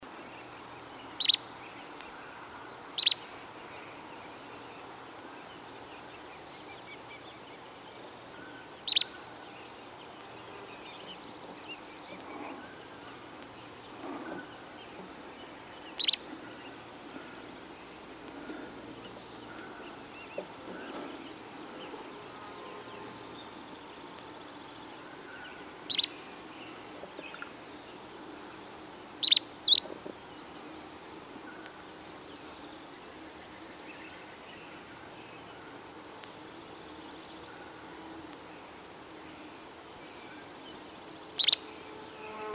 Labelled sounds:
American Grey Flycatcher (Empidonax wrightii)
- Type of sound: call
- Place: Antelope Valley, Sierra County, California, United States
- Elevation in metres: 1500
- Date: 2000-06-13 10:06
- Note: Calls of single bird 70-80m away on top of burnt out tree. Identified by our instructor, Randy Little, as "probably" Dusky Flycatcher. XC149347 and XC146200 are similar